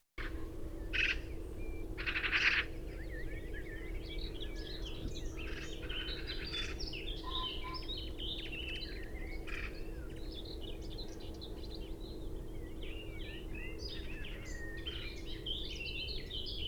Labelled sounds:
Eurasian Magpie (Pica pica)
- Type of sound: call, flight call
- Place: Ryedale District (near West Lutton), North Yorkshire, England, United Kingdom
- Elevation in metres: 100
- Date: 2018-05-14 06:54
- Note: Magpie call ... not filtered ... parabolic ... background noise